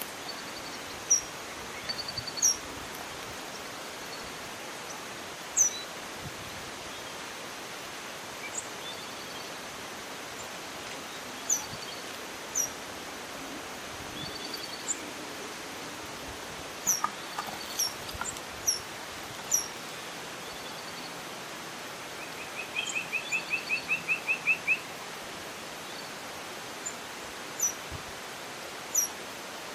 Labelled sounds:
Blue-tufted Starthroat (Heliomaster furcifer)
- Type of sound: call
- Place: Santa Rita do Novo Destino, Goiás, Chácara Jayrson, Brazil
- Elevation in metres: 500
- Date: 2022-06-17 6:28